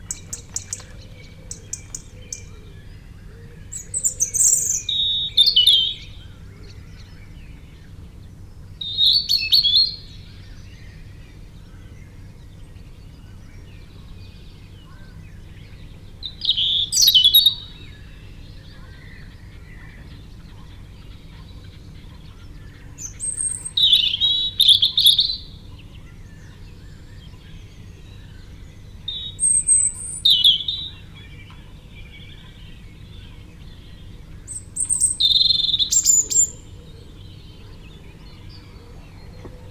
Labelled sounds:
European Robin (Erithacus rubecula)
- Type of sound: call, song
- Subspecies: melophilus
- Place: Ryedale District (near Helperthorpe), North Yorkshire, England, United Kingdom
- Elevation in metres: 80
- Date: 2019-02-15 06:50
- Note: Robin call ... song ... not filtered ... pre-amped SASS ... background noise